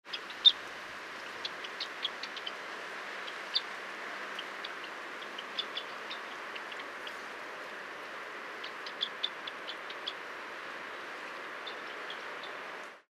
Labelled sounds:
Crag Chilia (Ochetorhynchus melanurus)